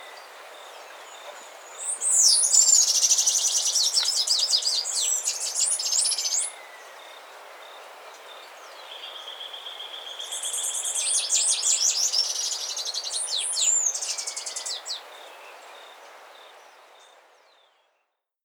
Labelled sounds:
Yellow-headed Brushfinch (Atlapetes flaviceps)
- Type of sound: song
- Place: Ukuku Rural Lodge, Juntas, Ibague, Tolima, Colombia @ (4.5585, -75.3275), Colombia
- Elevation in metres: 1900
- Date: 2020-02-18 07:00